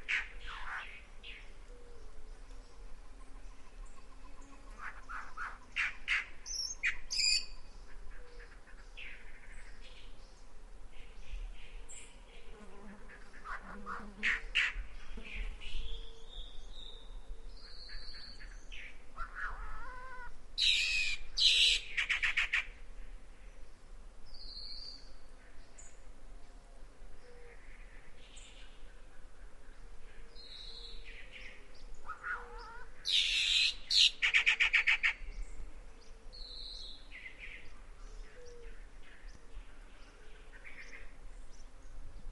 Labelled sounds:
Long-tailed Mockingbird (Mimus longicaudatus)
- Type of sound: song